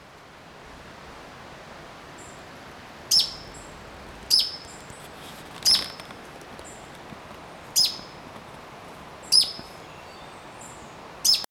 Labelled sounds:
Tawny-throated Leaftosser (Sclerurus mexicanus)
- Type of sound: Song
- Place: Parque Nacional La Tigra, Honduras
- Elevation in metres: 1520
- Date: 2012-06-12